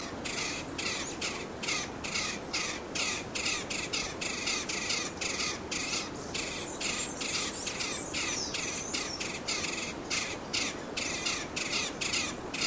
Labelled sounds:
Rufous Wren (Cinnycerthia unirufa)
- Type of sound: alarm call
- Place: PNN Chingaza, sector Palacio, Colombia
- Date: 2005-07-05 6:18
- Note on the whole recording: Reclamos de alarma